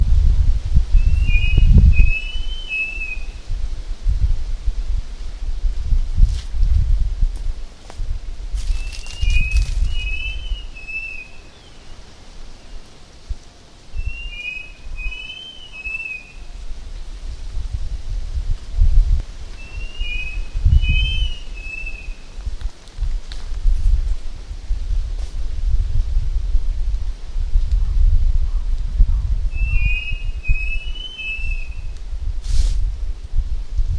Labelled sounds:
Striped Cuckoo (Tapera naevia)
- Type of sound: song
- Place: Taltapanca, Apaneca, Ahuachapan, El Salvador
- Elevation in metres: 1120
- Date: 2013-04-05 12:00
- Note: The recording seems to be a duet